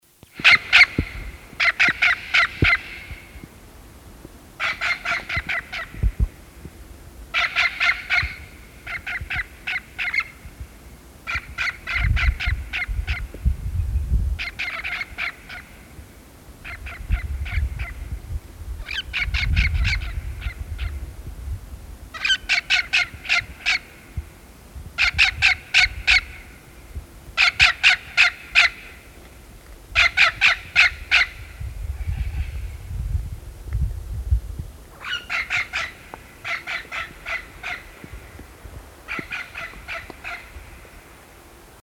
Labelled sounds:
Scaly-naped Amazon (Amazona mercenarius)
- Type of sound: flight call
- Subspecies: mercenarius
- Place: Zamora-Chinchipe: Ventanilla, Reserva Tapichalaca, Ecuador
- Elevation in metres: 2650
- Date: 2006-03-16 11:15
- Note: A pair circling and splitting up. Humid forest